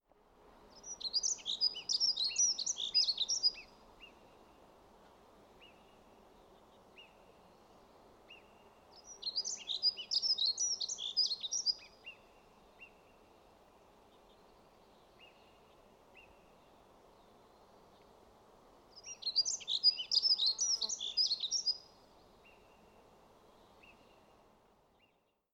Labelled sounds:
Dunnock (Prunella modularis)
- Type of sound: song
- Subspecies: modularis
- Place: Passo Gardena, Trentino-Alto Adige, Italy
- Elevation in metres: 2200
- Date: 2022-06-23 06:00
- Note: Marmot in the background